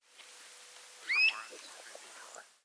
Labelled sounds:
Nutting's Flycatcher (Myiarchus nuttingi)
- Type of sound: call
- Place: Bill Williams River NWR, Arizona, United States
- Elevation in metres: 150
- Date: 2013-01-19 07:51
- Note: Vagrant, continuing fifth record north of Mexico. Same individual as XC119160. eBird checklist